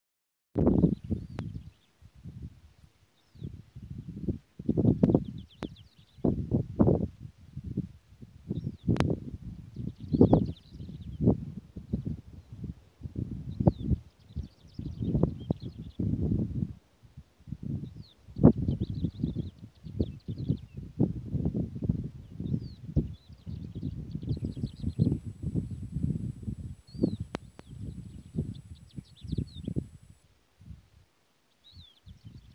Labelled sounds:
Greater Short-toed Lark (Calandrella brachydactyla)
- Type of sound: song
- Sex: male
- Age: adult
- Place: Kulu, Konya, Turkey
- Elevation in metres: 900
- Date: 2016-06-05 10:30